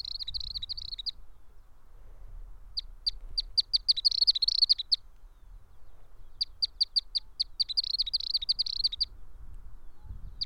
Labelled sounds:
Buff-winged Cinclodes (Cinclodes fuscus)
- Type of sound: song